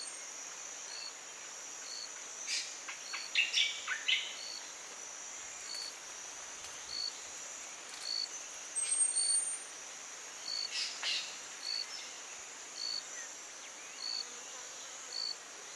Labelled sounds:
Timor Stubtail (Urosphena subulata)
- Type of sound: song